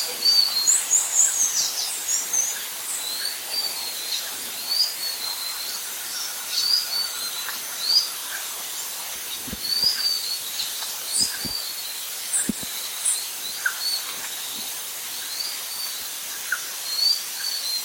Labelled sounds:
Brown-capped Tyrannulet (Ornithion brunneicapillus)
- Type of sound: song
- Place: Pipeline Road, Panama
- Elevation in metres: 70
- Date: 2015-03-28 12:30